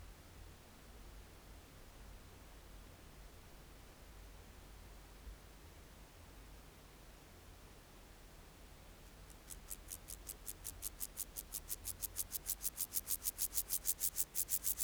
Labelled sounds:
Reissinger's Grasshopper (Chorthippus reissingeri)
- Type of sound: calling song
- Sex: male
- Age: adult
- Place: (Extremadura - Cáceres); Collado del Pozo de la Nieve, 2016-06-26 loc 3, Spain
- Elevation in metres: 1318
- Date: 2016-07-28 20:35
- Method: studio recording